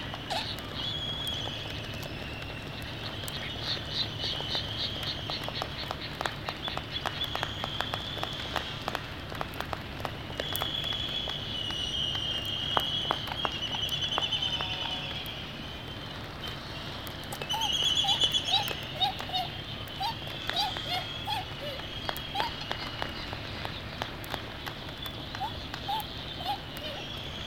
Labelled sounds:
Laysan Albatross (Phoebastria immutabilis)